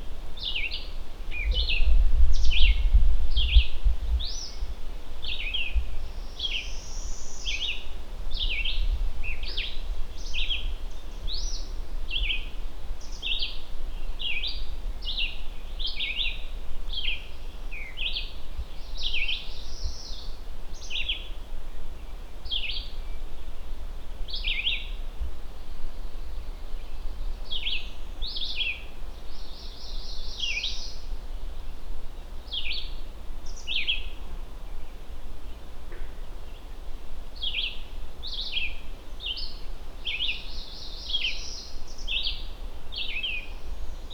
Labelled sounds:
Red-eyed Vireo (Vireo olivaceus)
- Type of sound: song